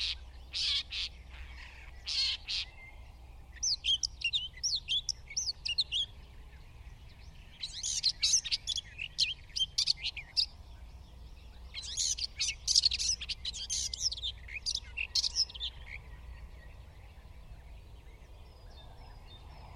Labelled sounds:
Red-backed Shrike (Lanius collurio)